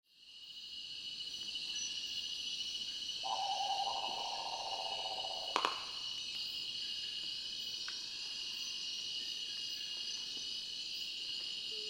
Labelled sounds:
Marbled Frogmouth (Podargus ocellatus)
- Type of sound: call, song
- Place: Waigeo, Raja Ampat Islands, West Papua, Indonesia
- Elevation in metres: 750
- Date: 2014-12-29 05:18